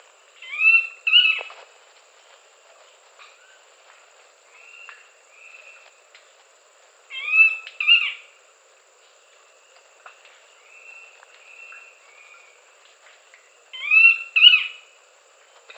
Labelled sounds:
Blue-black Kingfisher (Todiramphus nigrocyaneus)
- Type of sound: call
- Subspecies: nigrocyaneus
- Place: Sorong Manoi (near Sorong), Kota Sorong, Papua Barat, Indonesia
- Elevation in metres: 0
- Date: 2017-09-10 16:30